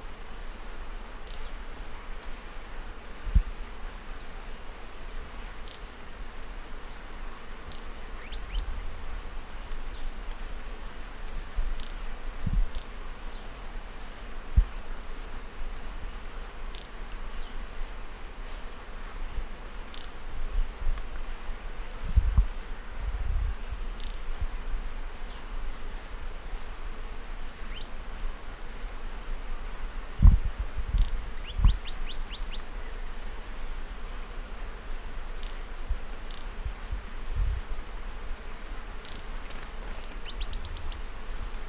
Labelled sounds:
Bronze-olive Pygmy Tyrant (Pseudotriccus pelzelni)